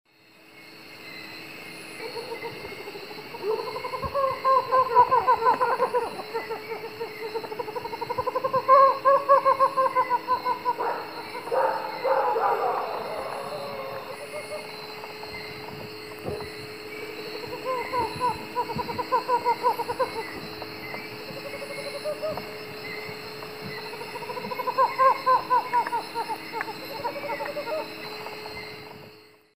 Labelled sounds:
Tropical Screech Owl (Megascops choliba)
- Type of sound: song
- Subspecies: cruciger
- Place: San Martín: Upaquihua, ca. 27 km S of Tarapoto, Peru
- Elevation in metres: 320
- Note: Moore et al. 2013: Bird Sounds of Ecuador DVD 3 birds. Elevation approximate. Edited